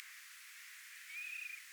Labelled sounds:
Water Rail (Rallus aquaticus)
- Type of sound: nocturnal flight call
- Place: Saint-Vincent-des-Landes, Loire-Atlantique, Pays de la Loire, France
- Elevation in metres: 50
- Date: 2020-09-01 05:30